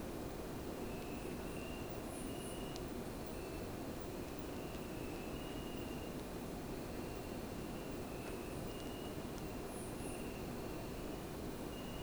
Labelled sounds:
Black-banded Owl (Strix huhula)
- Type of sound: call